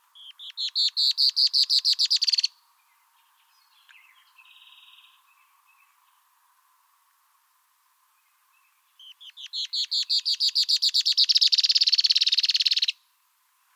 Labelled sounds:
Many-striped Canastero (Asthenes flammulata)
- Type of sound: song
- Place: PNN Sumapáz, laguna de Chisacá, Colombia
- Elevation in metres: 3700
- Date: 2017-01-18 08:00